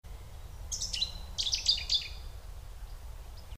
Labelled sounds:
Cetti's Warbler (Cettia cetti)
- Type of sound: song
- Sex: male
- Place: arroyo algarbe, hinojos, huelva, andalucía, Spain
- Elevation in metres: 60
- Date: 2017-09-27
- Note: grabado en el zarzal de un arroyo que cruza un bosque mixto de pinos y alcornoques